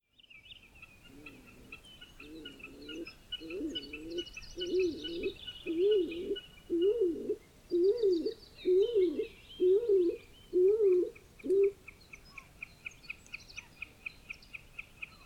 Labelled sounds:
Stock Dove (Columba oenas)
- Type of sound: song
- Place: Älgnäs, Skellefteå Municipality, Västerbottens län, Sweden
- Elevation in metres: 20
- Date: 2020-05-15 06:00